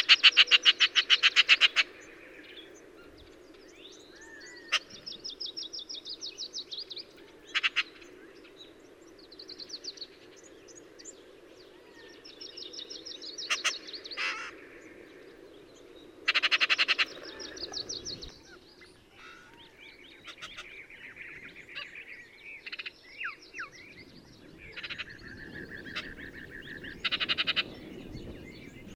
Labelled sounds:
Bullock's Oriole (Icterus bullockii)